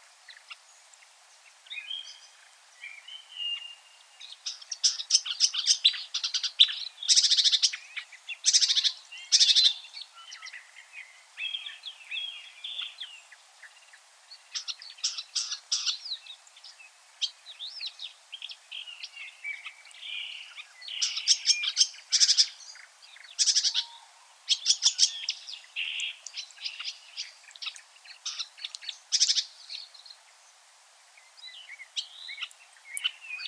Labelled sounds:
Marsh Warbler (Acrocephalus palustris)
- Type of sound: song